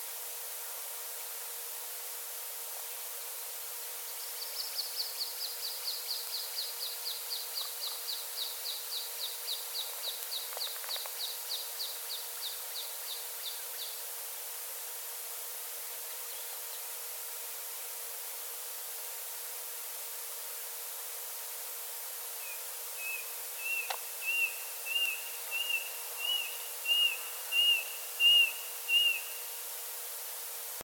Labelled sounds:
Brushland Tinamou (Nothoprocta cinerascens)
- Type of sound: song